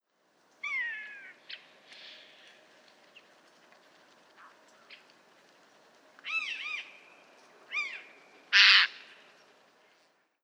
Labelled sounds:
Eurasian Jay (Garrulus glandarius)
- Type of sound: call
- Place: Åsmyran, Umeå, Västerbottens län, Sweden
- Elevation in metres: 50
- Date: 2022-08-10 07:00